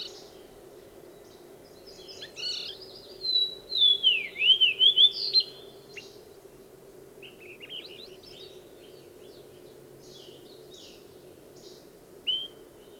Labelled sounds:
Sooty Fox Sparrow (Passerella unalaschcensis)
- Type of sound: song